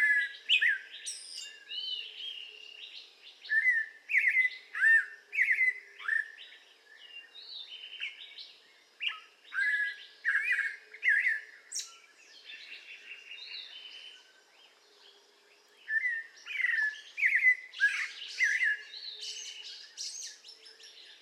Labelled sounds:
Rufous-backed Thrush (Turdus rufopalliatus)
- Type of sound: song